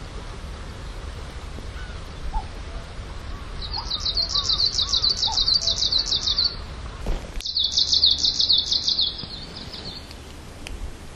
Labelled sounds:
Kamchatka Leaf Warbler (Phylloscopus examinandus)
- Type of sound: song